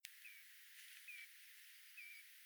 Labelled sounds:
Eurasian Dotterel (Charadrius morinellus)
- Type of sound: call
- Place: Tafelbergheide, Huizen, Netherlands
- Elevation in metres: 30
- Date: 2020-09-02 07:50